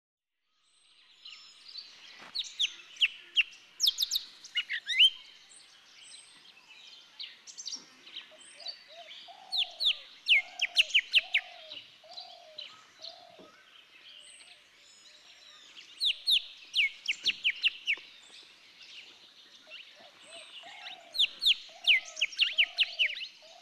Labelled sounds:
Golden-fronted Leafbird (Chloropsis aurifrons)